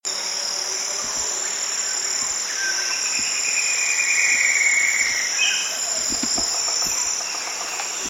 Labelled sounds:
Black-banded Woodcreeper (Dendrocolaptes picumnus)
- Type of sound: song
- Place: Roura, Montagne des Chevaux, French Guiana
- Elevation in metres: 110
- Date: 2019-01-13 09:00